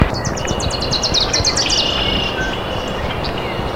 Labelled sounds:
Ovenbird (Seiurus aurocapilla)
- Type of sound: song
- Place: Ohio, Crane Creek SP, United States
- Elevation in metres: 175
- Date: 2007-04-26
- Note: Cut from longer recording; bird was observed giving this very odd song while it foraged on the ground